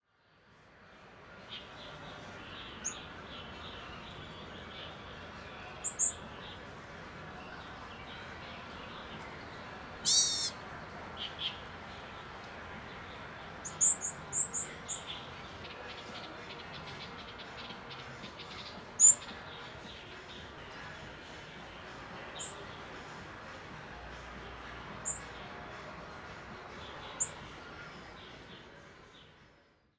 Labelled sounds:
Varied Tit (Sittiparus varius)
- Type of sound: call
- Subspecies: varius
- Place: Qingjian Park, Shanghai, China
- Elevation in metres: 10
- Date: 2023-12-14 09:41